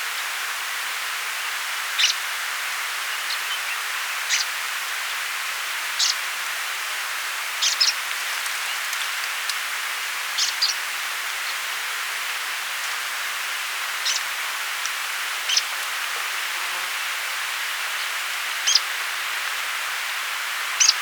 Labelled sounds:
Grey-breasted Prinia (Prinia hodgsonii)
- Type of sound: song